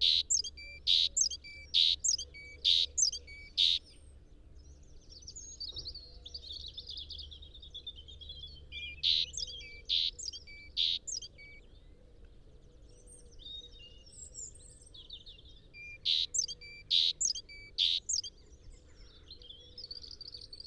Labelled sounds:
Great Tit (Parus major)